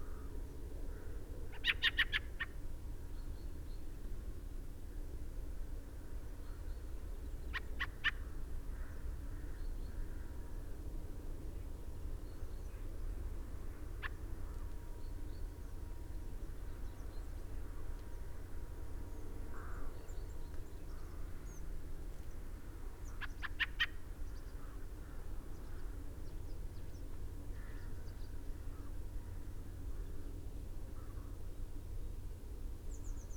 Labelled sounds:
Fieldfare (Turdus pilaris)